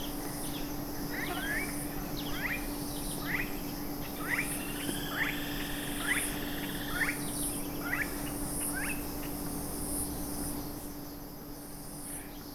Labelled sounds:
Smooth-billed Ani (Crotophaga ani)
- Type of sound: song
- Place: Área Cataratas, Parque Nacional Iguazú, Argentina
- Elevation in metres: 180
- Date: 2022-12-07 12:28